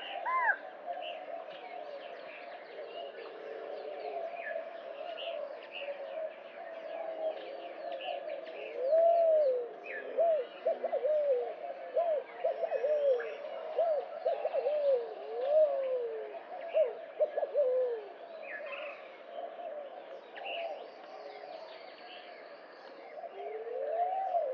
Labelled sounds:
Red-billed Pigeon (Patagioenas flavirostris)